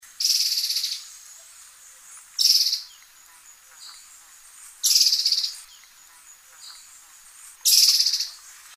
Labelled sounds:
Spot-winged Antbird (Myrmelastes leucostigma)
- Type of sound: alarm call
- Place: Morro de Calzada, Peru
- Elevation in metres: 1000
- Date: 2011-01-04